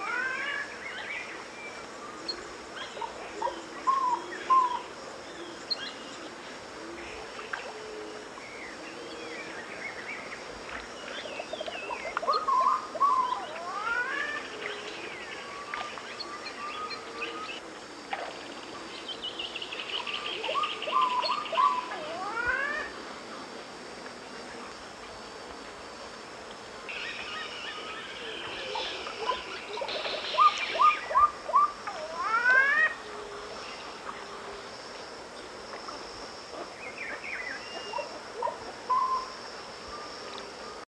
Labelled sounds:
Solitary Cacique (Cacicus solitarius)